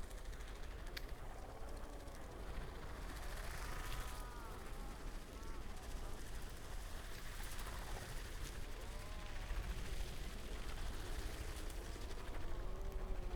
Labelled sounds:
Atlantic Puffin (Fratercula arctica)
- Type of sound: call